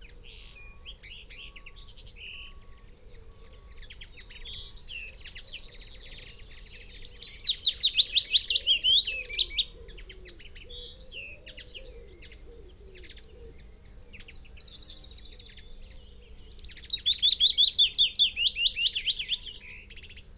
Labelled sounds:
Willow Warbler (Phylloscopus trochilus)
- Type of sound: song